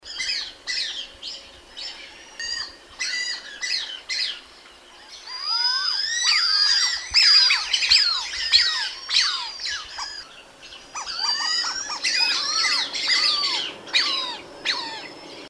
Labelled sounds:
Blood Pheasant (Ithaginis cruentus)
- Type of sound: call, song
- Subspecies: tibetanus
- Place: Rhododendron Garden, Thrumshingla, Bhutan
- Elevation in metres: 3700
- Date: 2012-11-16 14:00
- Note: Several birds responding to playback. At least two groups hiding in the Rhododendrons. A group of about 20 finally crossed the path in front of us on the way back up to the pass